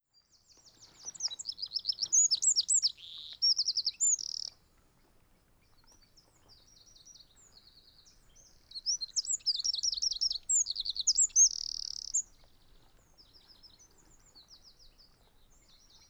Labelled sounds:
Eurasian Wren (Troglodytes troglodytes)
- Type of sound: subsong
- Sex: male
- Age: adult
- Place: Campo Arañuelo (near La Herguijuela), Cáceres, Extremadura, Spain
- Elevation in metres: 240
- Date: 2023-02-26 7:40